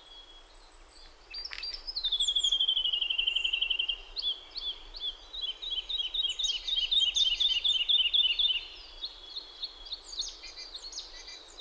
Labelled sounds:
Woodlark (Lullula arborea)
- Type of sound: song